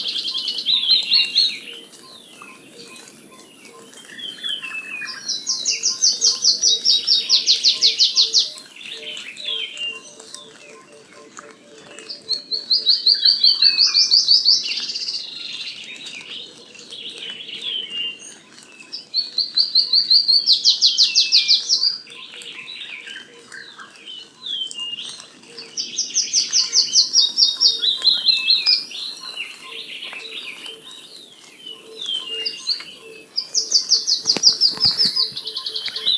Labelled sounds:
Plain-backed Sunbird (Anthreptes reichenowi)
- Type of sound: song